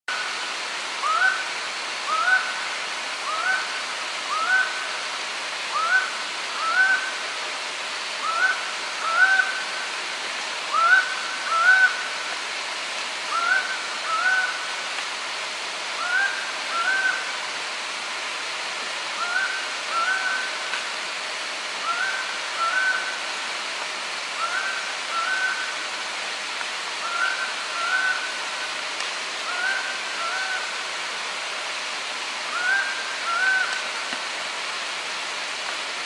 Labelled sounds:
Laughing Falcon (Herpetotheres cachinnans)
- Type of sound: song
- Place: Tacámbaro, Michoacán, Mexico
- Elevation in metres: 1500
- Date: 2012-08-24 09:30